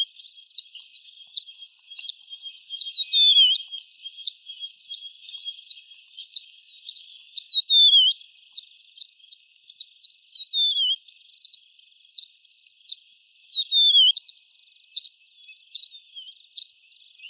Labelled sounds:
Zitting Cisticola (Cisticola juncidis)
- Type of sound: flight call, song
- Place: Klerksdorp, Southern DC, North West, South Africa
- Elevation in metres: 1300
- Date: 2019-01-13 07:00
- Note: Calling while displaying